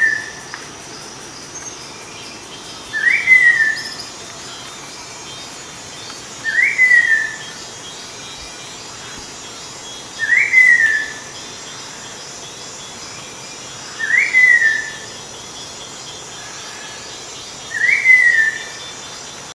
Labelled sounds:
Slate-colored Grosbeak (Saltator grossus)
- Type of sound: canto